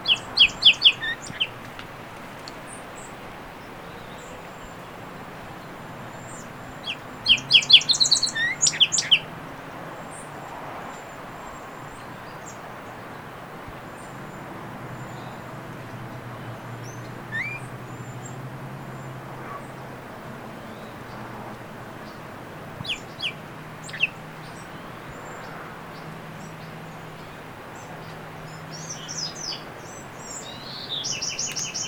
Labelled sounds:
Song Sparrow (Melospiza melodia)
- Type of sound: song